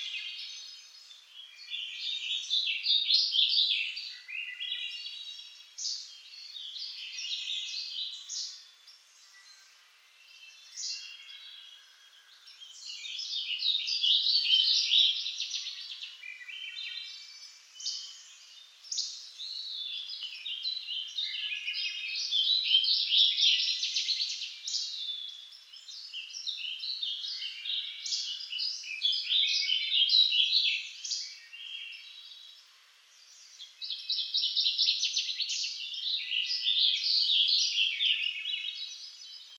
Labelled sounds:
Warbling Vireo (Vireo gilvus)
- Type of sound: song